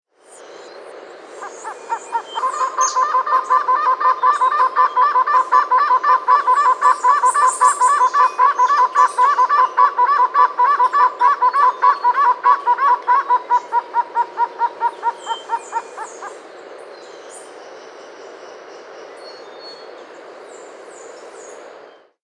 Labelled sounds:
Prong-billed Barbet (Semnornis frantzii)
- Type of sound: duet
- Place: Tapantí NP, Cartago, Costa Rica
- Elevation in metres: 1250
- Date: 2010-03-17 08:15